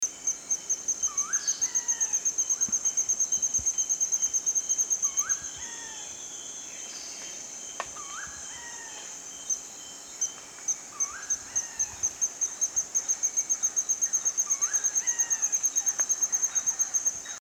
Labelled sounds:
Scaly-breasted Woodpecker (Celeus grammicus)
- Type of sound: song
- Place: Cirandeira Bela, Manacapuru, Amazonas, Brazil
- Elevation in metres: 20
- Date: 2020-07-02 06:30